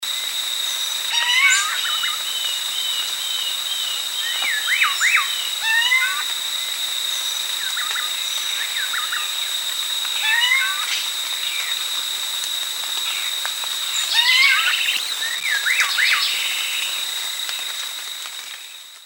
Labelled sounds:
Rufous-bellied Thrush (Turdus rufiventris)
- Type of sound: call
- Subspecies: rufiventris
- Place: Road to Remanso, Lençóis, Chapada Diamantina, BA, Brazil
- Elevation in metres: 400
- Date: 1997-07-18 06:12